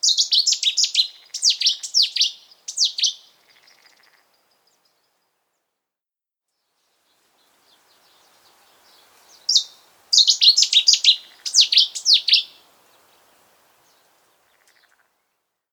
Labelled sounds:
Cetti's Warbler (Cettia cetti)
- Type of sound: song